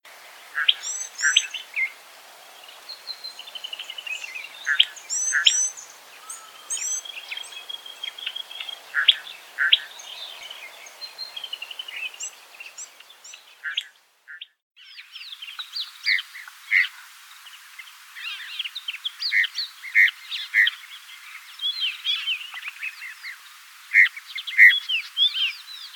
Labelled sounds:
Chinspot Batis (Batis molitor)
- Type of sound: call
- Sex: male
- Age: adult
- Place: City of Matlosana, Southern DC, North West, South Africa
- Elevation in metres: 1400
- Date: 2020-02-08 08:00
- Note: Two slightly different calls f a Chinspot Batis in scattered thorn trees